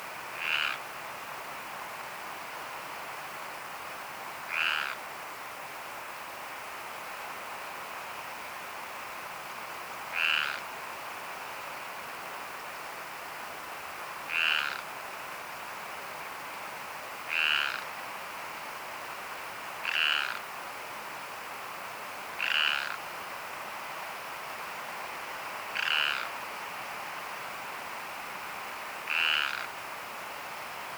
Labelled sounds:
Mediterranean Tree Frog (Hyla meridionalis)
- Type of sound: advertisement call
- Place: Arrondissement d'Arles (near Arles), Bouches-du-Rhone, Provence-Alpes-Côte d'Azur, France
- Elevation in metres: 0
- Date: 2022-04-10 06:00